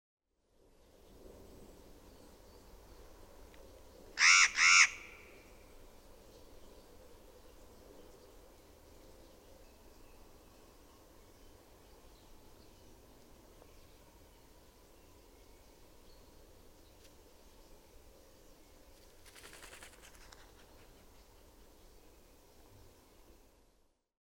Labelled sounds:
Spotted Nutcracker (Nucifraga caryocatactes)
- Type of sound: call, wing noise
- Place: Wanne, Liége, Belgium
- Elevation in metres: 460
- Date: 2021-02-19 08:45